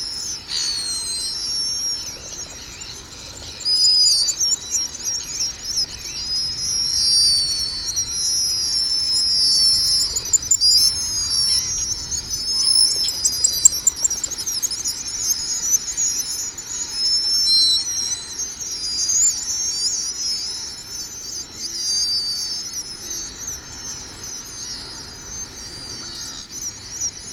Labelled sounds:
Black Guillemot (Cepphus grylle)